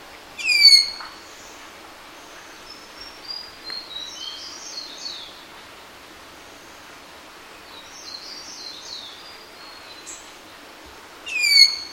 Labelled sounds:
Black-and-crimson Oriole (Oriolus cruentus)
- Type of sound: song
- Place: Fraser's Hill, Pahang, Malaysia
- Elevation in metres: 1200
- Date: 2013-09-12 08:30